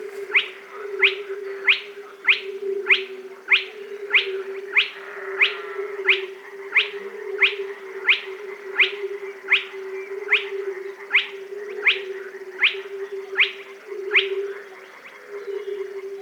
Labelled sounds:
Spotted Crake (Porzana porzana)
- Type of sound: song
- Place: Sobibór Forest, Włodawa, włodawski, lubelskie, Poland
- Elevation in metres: 170
- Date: 2021-05-28 21:00
- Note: wet meadow; probably such as: XC697870